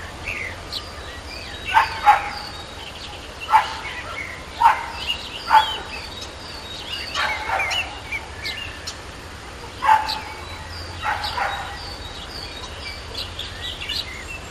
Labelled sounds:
Song Thrush (Turdus philomelos)
- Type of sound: song